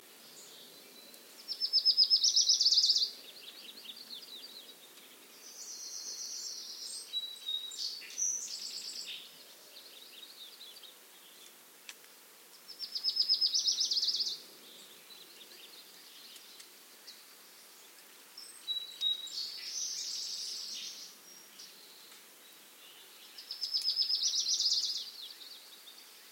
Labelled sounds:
Lucy's Warbler (Leiothlypis luciae)
- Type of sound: song
- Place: Bill Williams River NWR, Arizona, United States
- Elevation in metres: 150
- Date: 2013-03-22 08:10
- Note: Singing from a fairly dense cottonwood within a riparian corridor